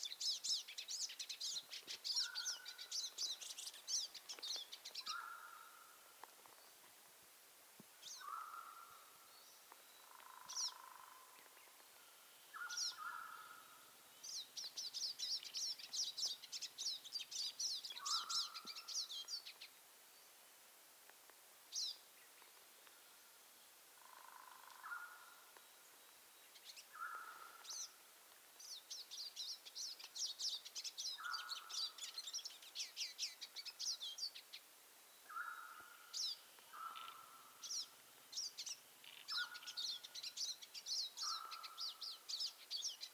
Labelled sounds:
Pine Siskin (Spinus pinus)